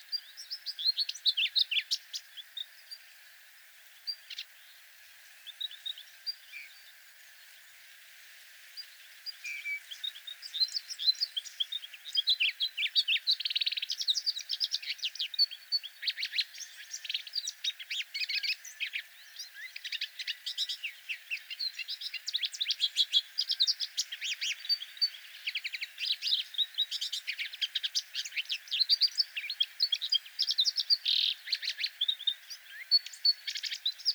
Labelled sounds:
Lawrence's Goldfinch (Spinus lawrencei)